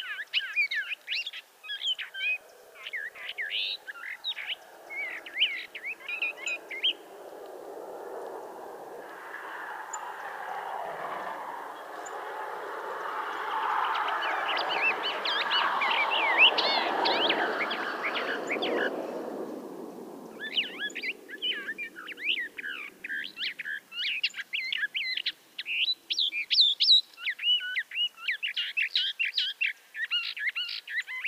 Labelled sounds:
Grey Thrasher (Toxostoma cinereum)
- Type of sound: song